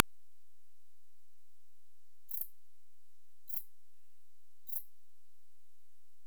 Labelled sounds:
Grey Bush-Cricket (Platycleis albopunctata)
- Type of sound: calling song
- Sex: male
- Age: adult
- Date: 2015-06-15
- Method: studio recording
- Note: original filename: PLAL1504 M00028.WAV, in 10x10x10cm-cage, mittags